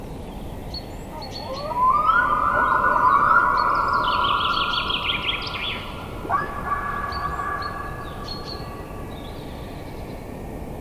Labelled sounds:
Black-throated Loon (Gavia arctica)
- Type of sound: call, song
- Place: Tärnan, Uppland, Sweden
- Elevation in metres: 70
- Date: 2018-04-23 06:00
- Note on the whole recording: Unusual call type heard at 01:04, 00:06 and 03:04